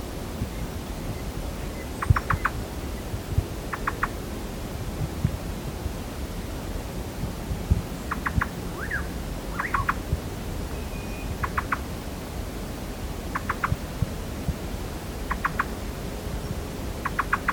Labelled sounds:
Blackish Tapaculo (Scytalopus latrans)
- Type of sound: song